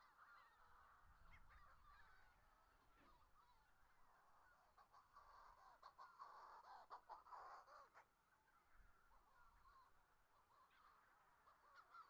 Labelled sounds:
Manx Shearwater (Puffinus puffinus)